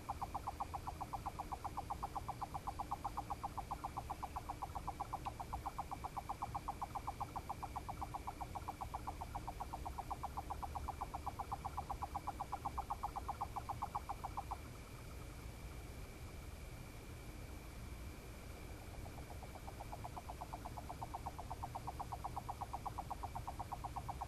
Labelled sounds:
Red-necked Nightjar (Caprimulgus ruficollis)